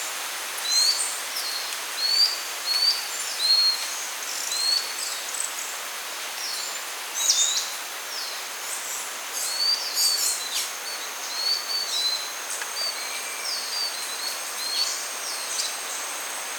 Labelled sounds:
Brown-capped Tyrannulet (Ornithion brunneicapillus)
- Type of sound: call
- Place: Plantation Trail, Panama
- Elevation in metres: 160
- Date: 2018-12-26 13:48